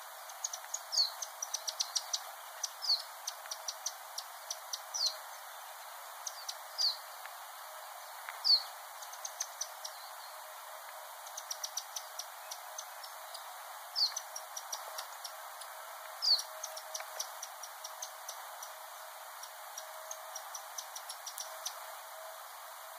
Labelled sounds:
Verdin (Auriparus flaviceps)
- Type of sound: alarm call, call
- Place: Yuma East Wetlands, Yuma, Arizona, United States
- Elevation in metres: 40
- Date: 2020-04-06 09:30